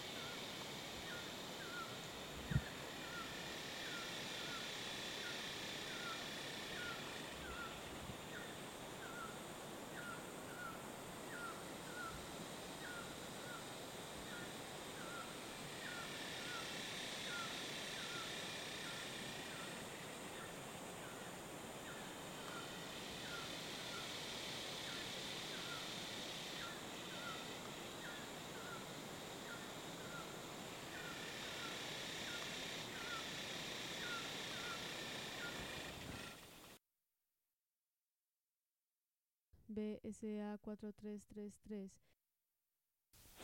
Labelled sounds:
Yellow-throated Toucan (Ramphastos ambiguus)
- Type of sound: song